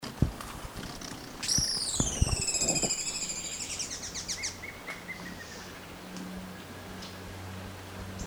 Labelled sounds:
White-vented Plumeleteer (Chalybura buffonii)
- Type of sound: call, chase call
- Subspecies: intermedia
- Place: Campo Verde, Tumbes, Peru
- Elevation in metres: 800
- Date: 2009-06-16 08:15